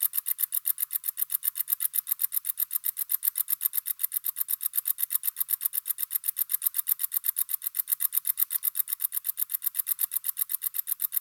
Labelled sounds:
Abruzzo Wart-biter (Decticus aprutianus)
- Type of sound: calling song